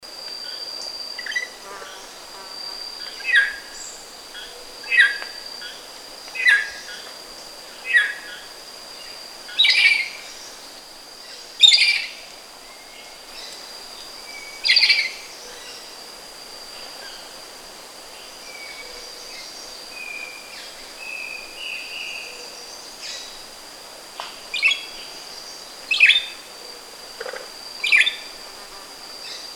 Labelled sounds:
Yellow-bibbed Lory (Lorius chlorocercus)
- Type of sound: call
- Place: Chupukama Ridge Guadalcanal 1470m, Solomon Islands
- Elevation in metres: 1470
- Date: 2015-09-15 16:57